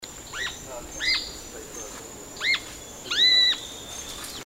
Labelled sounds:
Rufous-tailed Jacamar (Galbula ruficauda)
- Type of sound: call, song
- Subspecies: melanogenia
- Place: Carara National Park, Puntarenas Province, Costa Rica
- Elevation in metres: 20
- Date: 2014-01-19 09:30